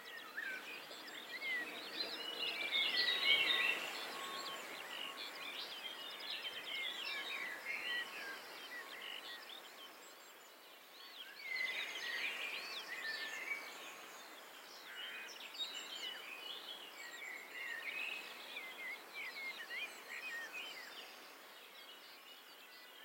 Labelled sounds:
Eurasian Skylark (Alauda arvensis)
- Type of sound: song